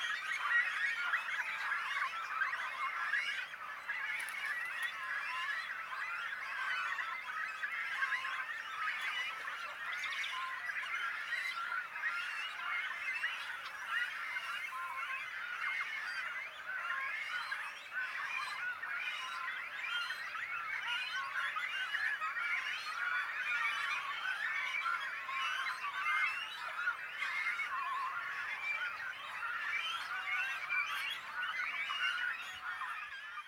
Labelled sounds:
White-breasted Cormorant (Phalacrocorax lucidus)